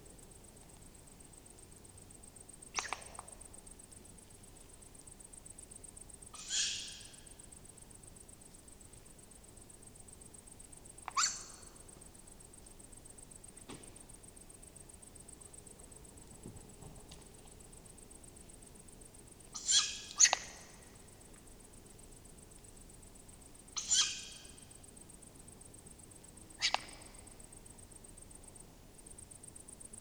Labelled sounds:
Ural Owl (Strix uralensis)